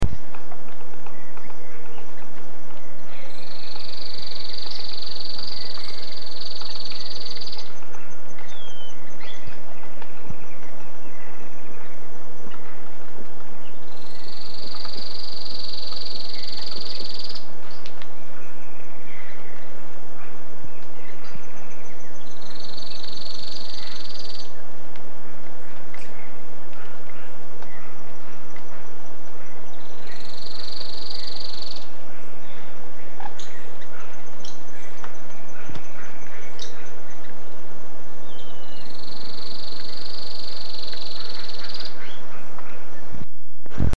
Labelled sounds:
Streak-capped Antwren (Terenura maculata)
- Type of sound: Song
- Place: Reserva Ecológica de Guapiaçu, RJ, Brazil
- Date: 2007-06-12 8:45